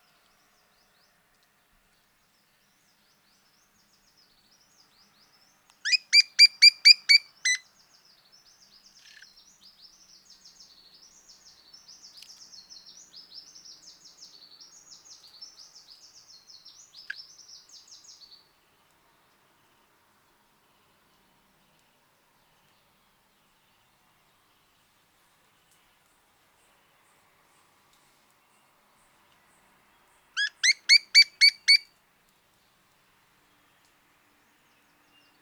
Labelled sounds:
Black-throated Tody-Tyrant (Hemitriccus granadensis)
- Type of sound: song